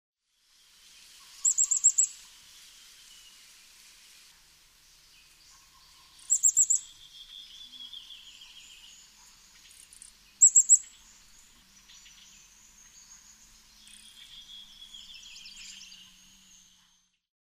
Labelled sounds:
Common Sunbird-Asity (Neodrepanis coruscans)
- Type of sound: call
- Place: Andasibe-Mantadia National Park, Toamasina, Madagascar
- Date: 2012-10-26 08:00